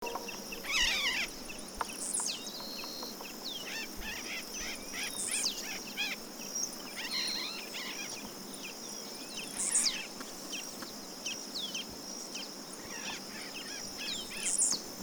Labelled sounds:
Blue-winged Macaw (Primolius maracana)
- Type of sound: flight call
- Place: Montanha, Espírito Santo, Brazil
- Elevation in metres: 190
- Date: 2018-03-02 15:00
- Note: FCF2414 - Fonoteca Casa da Floresta